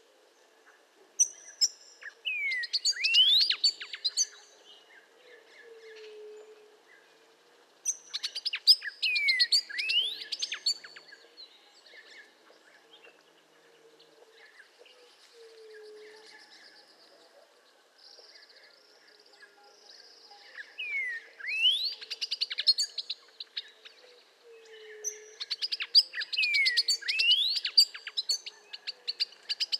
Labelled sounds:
Cinnamon-bellied Saltator (Saltator grandis)
- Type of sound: duet